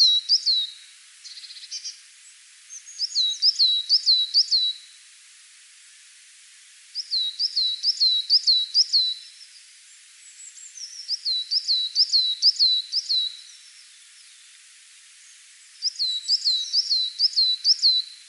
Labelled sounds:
Coal Tit (Periparus ater)
- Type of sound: song